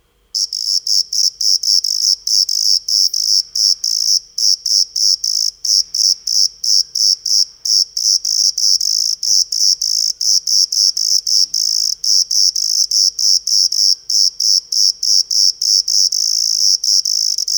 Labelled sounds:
Eumodicogryllus bordigalensis
- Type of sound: calling song
- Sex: male
- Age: adult
- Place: Sardinia, Siniscola, S.Ubaldo, Italy
- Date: 1999-08-05
- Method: studio recording
- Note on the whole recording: Individual: AO, in lab room, 27°C, social: m